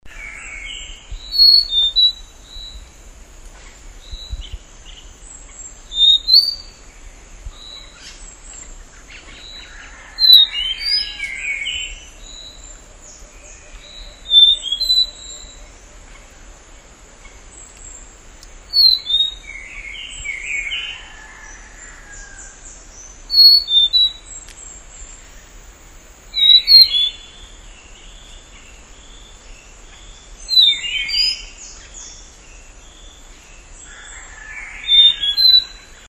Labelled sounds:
Furtive Flycatcher (Ficedula disposita)
- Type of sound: song
- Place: Hamut Camp #1, Baliuag, Sierra Madre Mountains, Luzon, Philippines
- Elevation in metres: 550
- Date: 2010-01-04 09:26